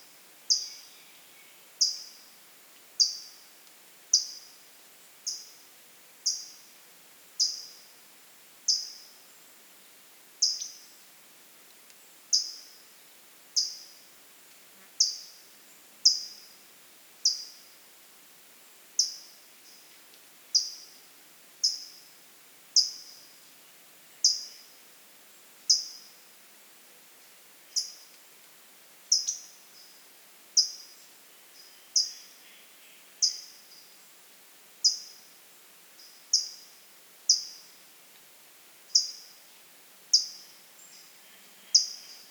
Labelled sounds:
Hooded Warbler (Setophaga citrina)
- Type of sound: call